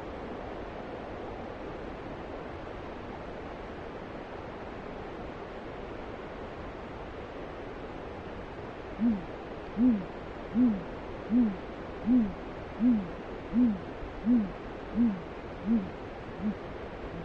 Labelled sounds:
Great Grey Owl (Strix nebulosa)
- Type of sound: song